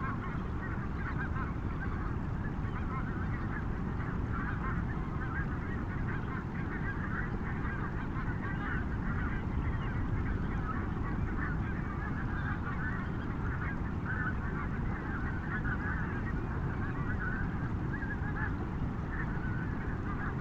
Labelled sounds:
Pink-footed Goose (Anser brachyrhynchus)